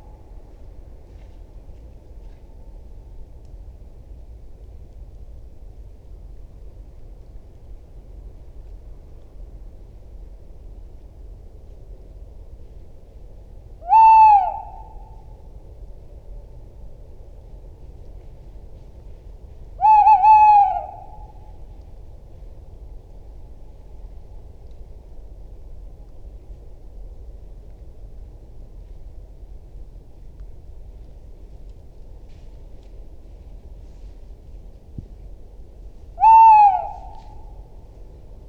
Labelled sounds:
Tawny Owl (Strix aluco)
- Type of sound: song